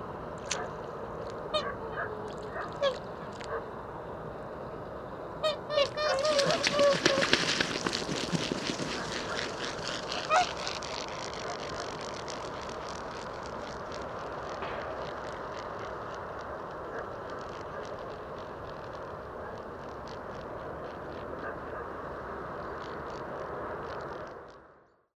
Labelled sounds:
Whooper Swan (Cygnus cygnus)